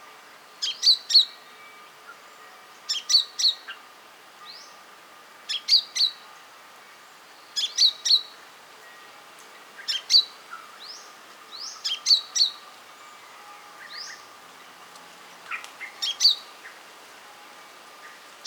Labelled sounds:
Brown-throated Sunbird (Anthreptes malacensis)
- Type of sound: song